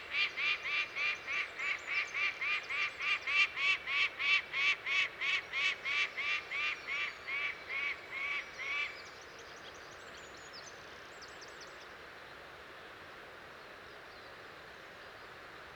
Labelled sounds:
Peregrine Falcon (Falco peregrinus)
- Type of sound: call